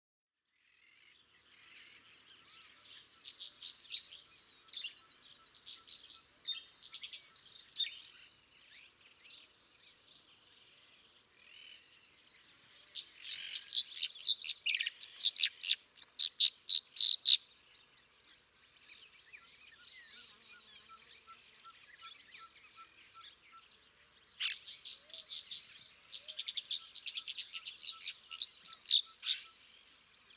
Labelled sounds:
Brown-chested Martin (Progne tapera)
- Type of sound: song
- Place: Miramar east side, Córdoba, Argentina
- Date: 2013-10-27 09:00